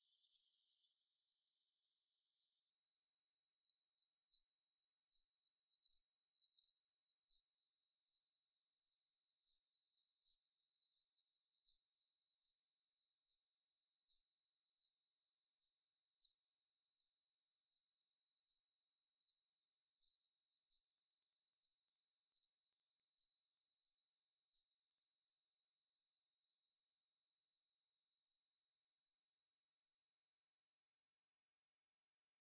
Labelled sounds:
Zitting Cisticola (Cisticola juncidis)
- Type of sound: song